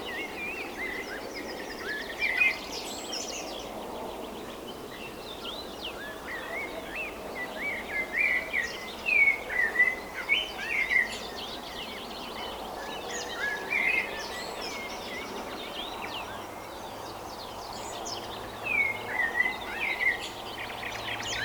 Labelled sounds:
Common Blackbird (Turdus merula)
- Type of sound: song